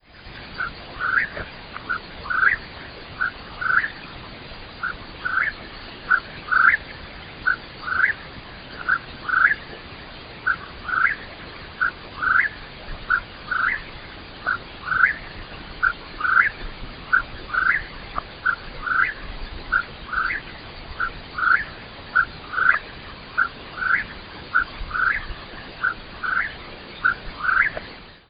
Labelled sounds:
Mexican Whip-poor-will (Antrostomus arizonae)
- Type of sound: Song
- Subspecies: arizonae
- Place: Green Canyon, Cache County, Utah, United States
- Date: 2008-06-19 23:04
- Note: First state record. Vagrant. Heavily edited to reduce noise. Recorded on Sansa e260 mp3 player